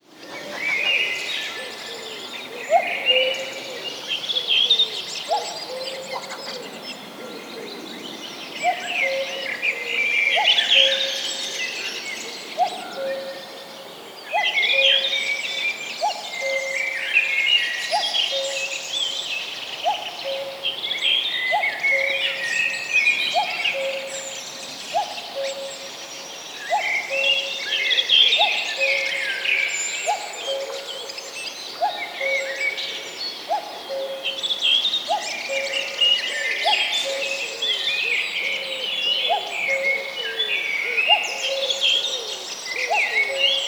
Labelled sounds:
Common Cuckoo (Cuculus canorus)
- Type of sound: song
- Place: Mustavuori, Helsinki, Uusimaa, Finland
- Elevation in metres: 0
- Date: 2020-06-08 09:30